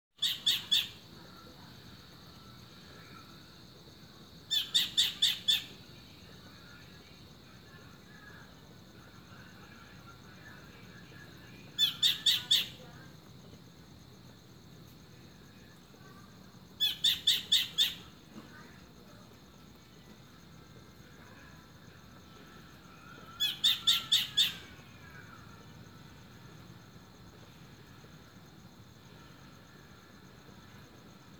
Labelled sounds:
Collared Kingfisher (Todiramphus chloris)
- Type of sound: call
- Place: San Pedro, Laguna, Calabarzon, Philippines
- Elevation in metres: 40
- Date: 2019-05-27 18:30
- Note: Recorded using smartphone. No editing. Uploaded straight from smartphone. Bird was perched on electrical line